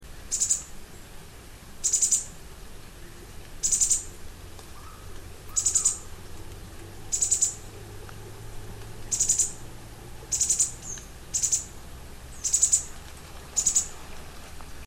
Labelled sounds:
Sharp-tailed Streamcreeper (Lochmias nematura)
- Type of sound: song
- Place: Gleba maior Reserva Biológica Estadual do Sassafrás, Doutor Pedrinho, Santa Catarina, Brazil
- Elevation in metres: 920
- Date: 2008-08-06